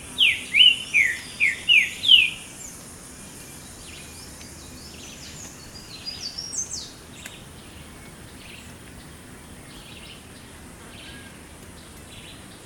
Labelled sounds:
Green-winged Saltator (Saltator similis)
- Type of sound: song